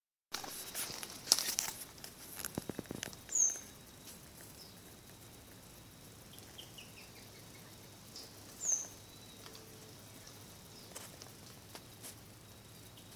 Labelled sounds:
Pearly-vented Tody-Tyrant (Hemitriccus margaritaceiventer)
- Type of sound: song
- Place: Sauce Viejo, La Capital, Santa Fe, Argentina
- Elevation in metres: 20
- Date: 2016-08-14 08:00
- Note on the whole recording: Ayuda para identificar voces